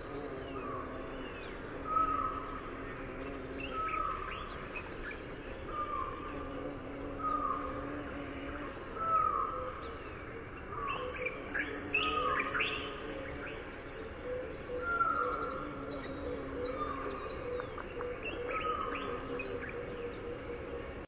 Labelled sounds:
Congo Serpent Eagle (Circaetus spectabilis)
- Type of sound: calls